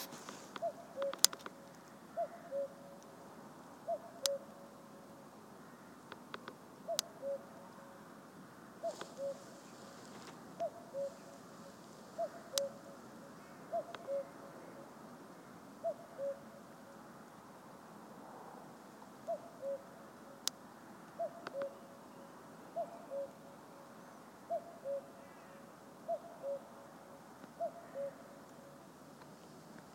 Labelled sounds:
Common Cuckoo (Cuculus canorus)
- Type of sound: song
- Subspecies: canorus
- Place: Breckland District (near Bridgham), Norfolk, England, United Kingdom
- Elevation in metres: 40
- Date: 2017-06-16 21:00